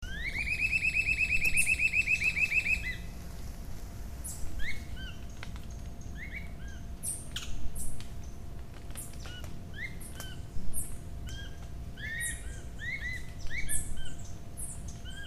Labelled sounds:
Grey-hooded Attila (Attila rufus)
- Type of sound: song
- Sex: female, male
- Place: Reserva Volta Velha, Itapoá, SC, Brazil
- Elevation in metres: 0
- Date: 2016-06-10 8:40